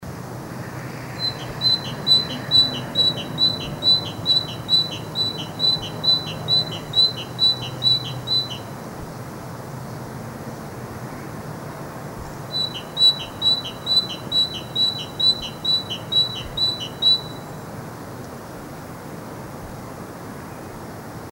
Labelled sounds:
Great Tit (Parus major)
- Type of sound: song
- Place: Dyrehaven, Denmark
- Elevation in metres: 5
- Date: 1982-05-07